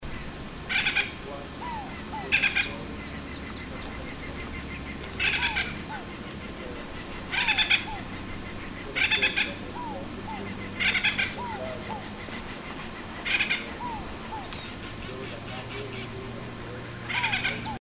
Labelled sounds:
Acorn Woodpecker (Melanerpes formicivorus)
- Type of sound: call
- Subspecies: lineatus
- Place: Guatemala Finca El Pilar, San Cristobal El Bajo, Sacatepequez, Guatemala
- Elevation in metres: 1700
- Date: 2013-03-04 09:00